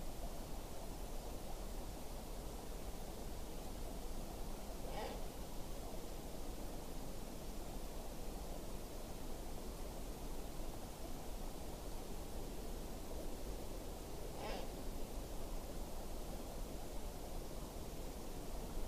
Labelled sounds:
Eurasian Eagle-Owl (Bubo bubo)